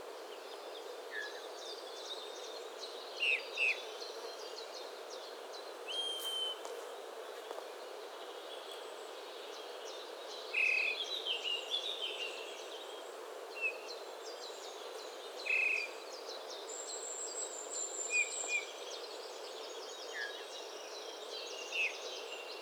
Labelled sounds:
Eurasian Bullfinch (Pyrrhula pyrrhula)
- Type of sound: song
- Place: Poligny, Hautes-Alpes, Provence-Alpes-Côte d'Azur, France
- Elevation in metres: 1400
- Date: 2020-07-05 07:30